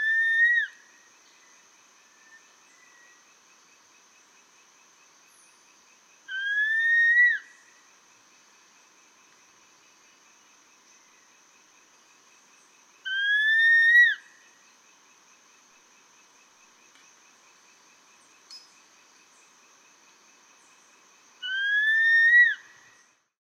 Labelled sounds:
Rufous-tailed Flatbill (Ramphotrigon ruficauda)
- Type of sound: song